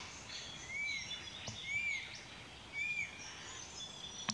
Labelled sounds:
Crested Shriketit (Falcunculus frontatus)
- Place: Tidbinbilla sanctuary, Australian Capital Territory, Australia
- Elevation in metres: 750
- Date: 2020-09-12 08:30